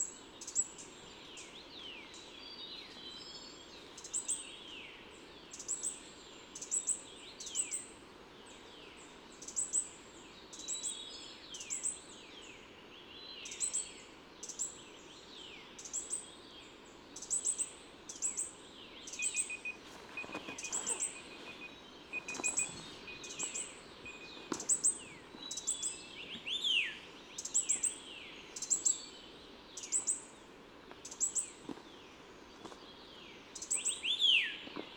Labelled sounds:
Fire-breasted Flowerpecker (Dicaeum ignipectus)
- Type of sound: call